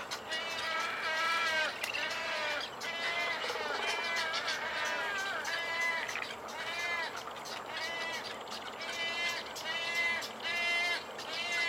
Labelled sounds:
Wood Stork (Mycteria americana)
- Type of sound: begging call